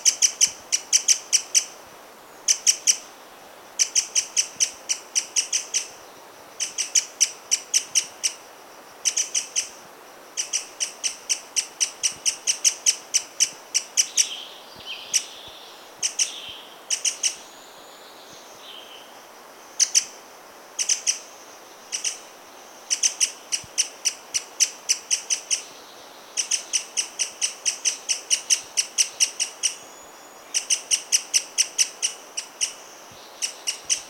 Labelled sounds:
Beautiful Sibia (Heterophasia pulchella)
- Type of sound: call